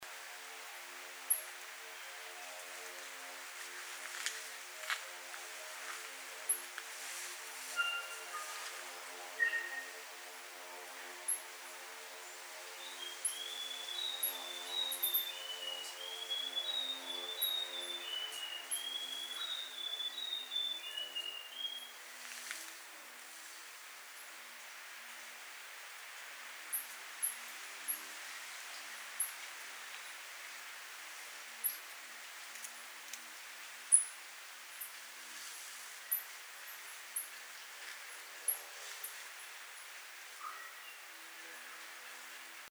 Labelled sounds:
Rifleman (Acanthisitta chloris)
- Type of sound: call
- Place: Ulva Island, New Zealand
- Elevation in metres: 50
- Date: 2014-11-23 15:30
- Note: Natural calls (very high 'ti' notes) from an unseen bird in understory of native forest